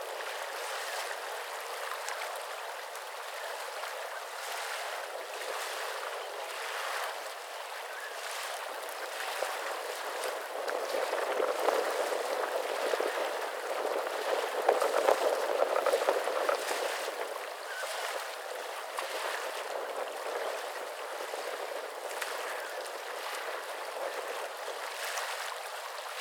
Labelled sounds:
Canvasback (Aythya valisineria)
- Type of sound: song
- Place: Kearny, Bergen County, New Jersey, United States
- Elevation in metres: 0
- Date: 2021-02-20 08:00